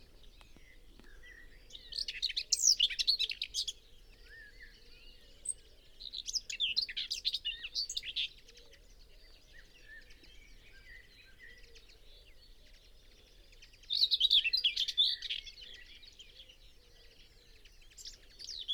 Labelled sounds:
Common Whitethroat (Curruca communis)
- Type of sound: song
- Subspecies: communis
- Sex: male
- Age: adult
- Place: Ryedale District (near Helperthorpe), North Yorkshire, England, United Kingdom
- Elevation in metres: 80
- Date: 2020-05-04 05:41
- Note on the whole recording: Whitethroat song ... dpa 4060s in parabolic to MoxPre3 ... not edited ... background noise